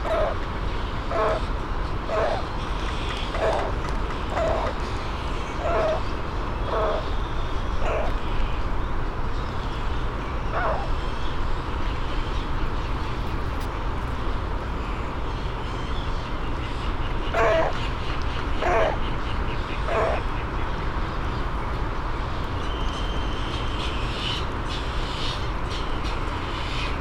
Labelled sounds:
Bonin Petrel (Pterodroma hypoleuca)